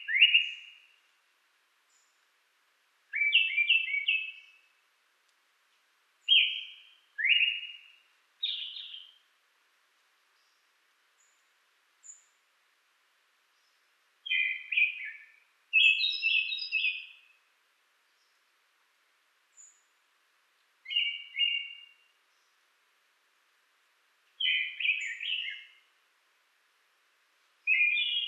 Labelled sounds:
Black Thrush (Turdus infuscatus)
- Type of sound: song